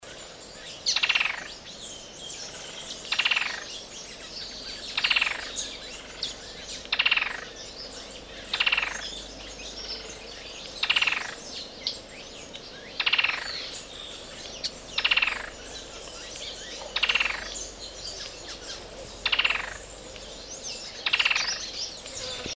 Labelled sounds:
Slaty Spinetail (Synallaxis brachyura)
- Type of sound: song
- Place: Finca Getsemani - Garzón, Huila, Colombia
- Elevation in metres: 1500
- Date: 2022-01-07 10:30